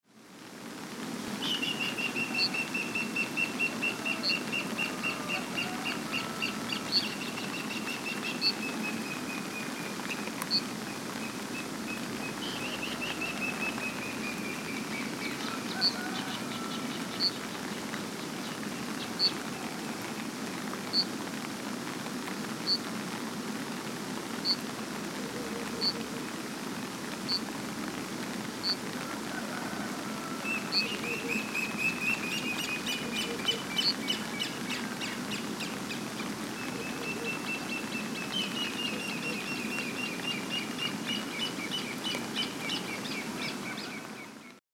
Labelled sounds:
Pacific Hornero (Furnarius cinnamomeus)
- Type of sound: song
- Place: Hoya de Loja - Quebrada Violetas, Ecuador
- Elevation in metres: 2200
- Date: 2016-06-05 08:00